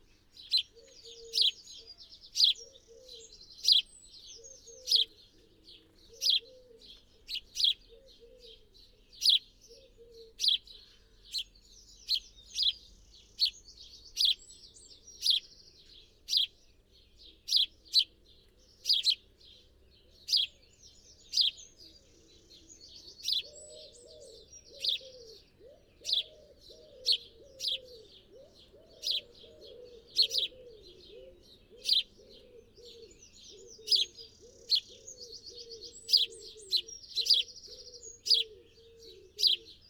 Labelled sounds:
House Sparrow (Passer domesticus)
- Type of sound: call